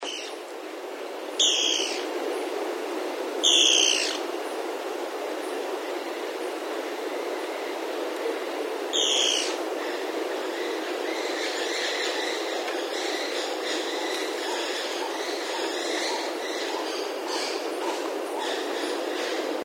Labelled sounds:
Black-spotted Bare-eye (Phlegopsis nigromaculata)
- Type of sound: call
- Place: Alta Floresta, MT, Brazil
- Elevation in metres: 290
- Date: 2006-07-17 08:05
- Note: At a small antswarm inside a 240-ha urban forest fragment. This was the first confirmed record for the species in this small forest patch